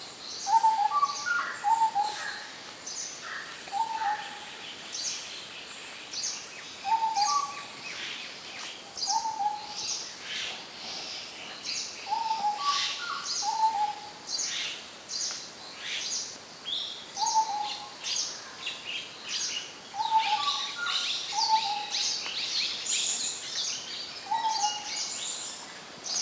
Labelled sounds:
Indian Scimitar Babbler (Pomatorhinus horsfieldii)
- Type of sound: duet, song
- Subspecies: travancoreensis
- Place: Idukki (near Kumily), Kerala, India
- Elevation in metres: 900
- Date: 1998-12-18 07:45
- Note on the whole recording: Two birds duetting a few m above ground in smaller trees. Same birds as XC655447,XC655448